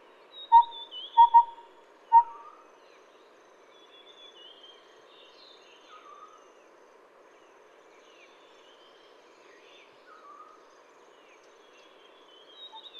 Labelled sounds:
Collared Owlet (Taenioptynx brodiei)
- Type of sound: song